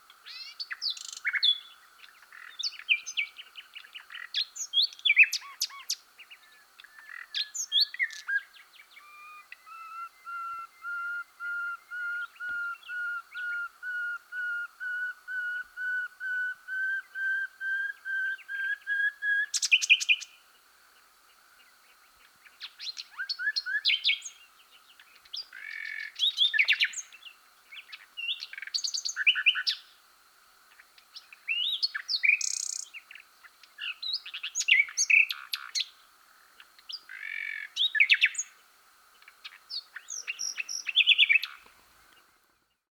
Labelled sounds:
Common Nightingale (Luscinia megarhynchos)
- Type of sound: song